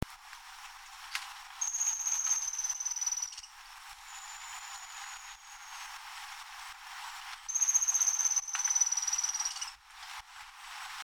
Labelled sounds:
Spotted Piculet (Picumnus pygmaeus)
- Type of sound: song
- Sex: male
- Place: Alto Alegre do Pindaré, Maranhao, Brazil
- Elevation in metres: 20
- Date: 2011-07-08 10:30